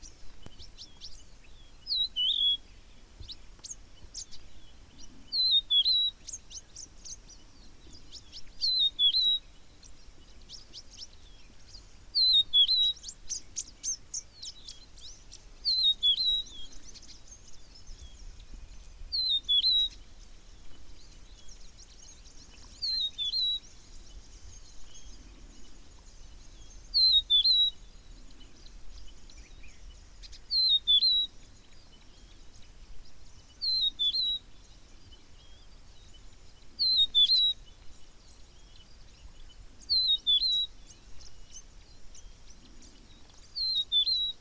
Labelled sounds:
Rufous-naped Lark (Mirafra africana)
- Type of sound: song
- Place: Bunyaruguru (near Kichwamba), Bushenyi, Western Region, Uganda
- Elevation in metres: 1000
- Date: 2005-11-06 13:00